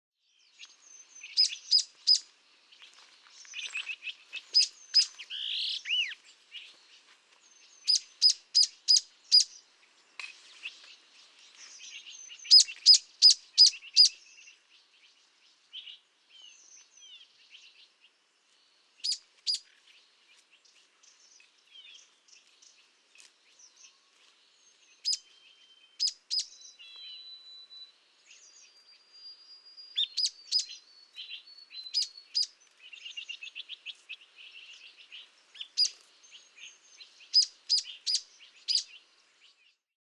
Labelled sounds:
Bar-throated Minla (Actinodura strigula)
- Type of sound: call
- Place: Upper Mandala road, Arrunachal Pradesh, India
- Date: 2018-04-05 12:00